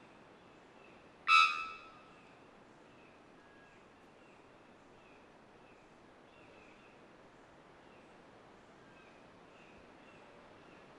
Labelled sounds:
Three-wattled Bellbird (Procnias tricarunculatus)
- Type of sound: song